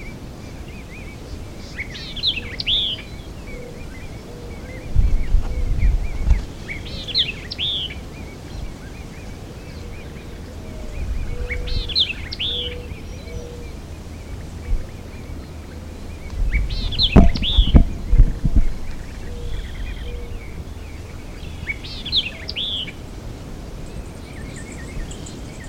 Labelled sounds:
White-eyed Vireo (Vireo griseus)
- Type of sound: song